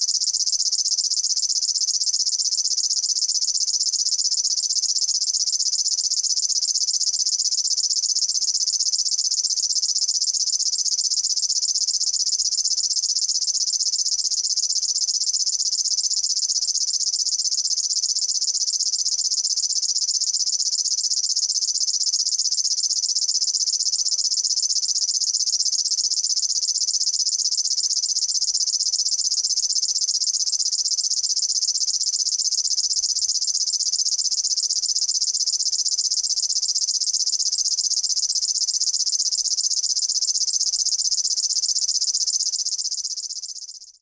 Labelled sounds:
River Warbler (Locustella fluviatilis)
- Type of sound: song